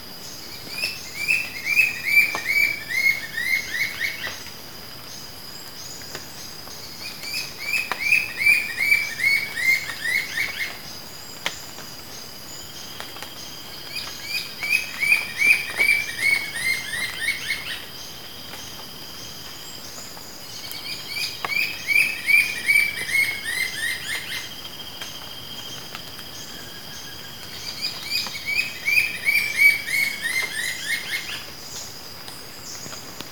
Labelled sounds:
Brown-billed Scythebill (Campylorhamphus pusillus)
- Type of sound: song
- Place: RNA Arrierito Antioqueño, Anorí, Antioquia, Colombia
- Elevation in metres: 1800
- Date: 2019-12-27 08:25